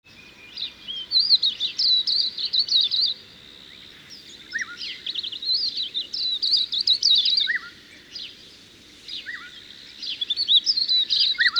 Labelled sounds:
Silvereye (Zosterops lateralis)
- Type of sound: Song
- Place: Deniliquin, NSW, Australia
- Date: 2011-12-19 05:53